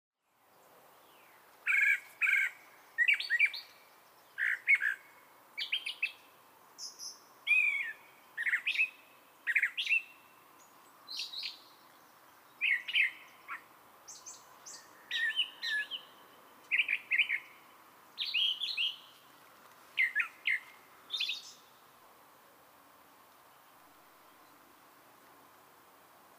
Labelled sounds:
Brown Thrasher (Toxostoma rufum)
- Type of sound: song
- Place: Cocoa, my yard, Brevard County, Florida, United States
- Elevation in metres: 10
- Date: 2015-06-17 09:54
- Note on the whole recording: singing from top of Magnolia Tree in my front yard